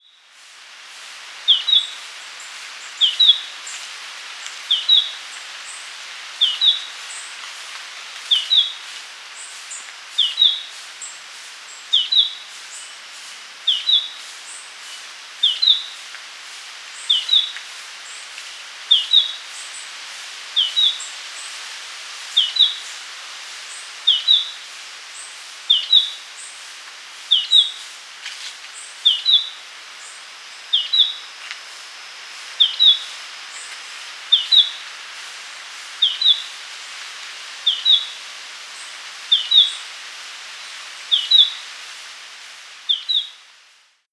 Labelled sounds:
Sulawesi Myzomela (Myzomela chloroptera)
- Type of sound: call
- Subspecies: chloroptera
- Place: Gunung Mahawu, Minahasa, North Sulawesi, Indonesia
- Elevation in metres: 1300
- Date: 2023-07-26 08:05